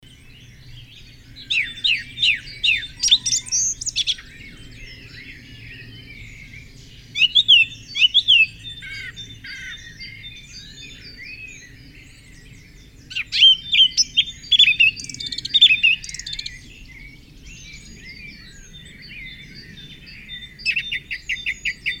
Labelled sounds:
Song Thrush (Turdus philomelos)
- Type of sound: song
- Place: Ryedale District (near Helperthorpe), North Yorkshire, England, United Kingdom
- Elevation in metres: 80
- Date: 2013-05-04 05:30
- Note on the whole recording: Song thrush soundscape ... binaural recording using dummy head